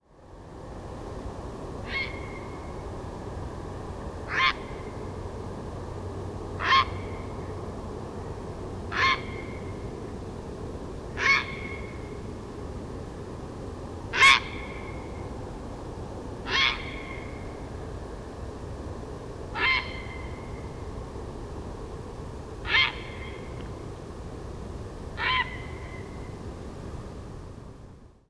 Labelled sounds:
Grey Heron (Ardea cinerea)
- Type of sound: flight call, nocturnal flight call
- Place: Feuguerolles-Bully (Bully bourg), Calvados, Normandie, France
- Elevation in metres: 50
- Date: 2023-03-20 03:35